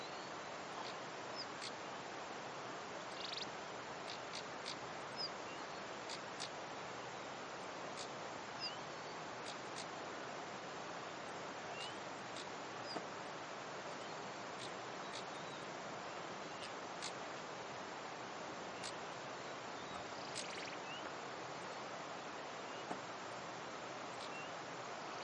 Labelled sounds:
African Stonechat (Saxicola torquatus)
- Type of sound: call
- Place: Grahamstown, Western District, Eastern Cape, South Africa
- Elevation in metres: 650
- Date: 2017-02-05 07:30
- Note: Bird seen calling from a small shrub in a fynbos type area in summer